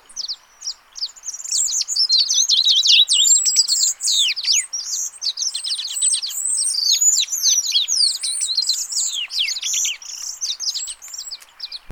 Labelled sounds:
Pale-naped Brushfinch (Atlapetes pallidinucha)
- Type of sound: song
- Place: Gualaceo-Limon Rd, Ecuador
- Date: 2011-01-01